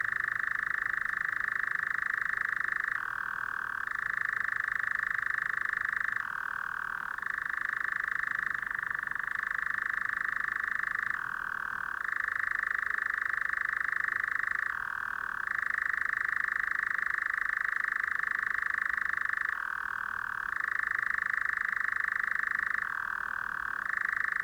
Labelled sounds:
European Nightjar (Caprimulgus europaeus)